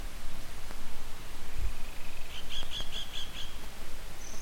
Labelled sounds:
Inca Jay (Cyanocorax yncas)
- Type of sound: call
- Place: San Andrés de Cuerquía, Antioquia, Colombia
- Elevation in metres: 2600
- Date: 2016-04-20 07:30
- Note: One male foraging at forest edge of montane forest at canopy, being part of a group composed by 4 individuals. Recording distance was 30 meters or more. The cut was amplified ( 6 db)